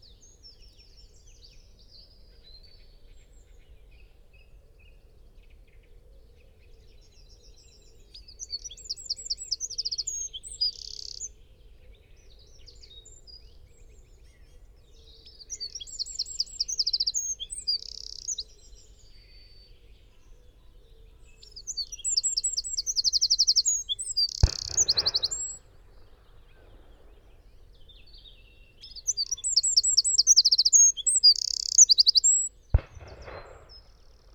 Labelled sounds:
Eurasian Wren (Troglodytes troglodytes)
- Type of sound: song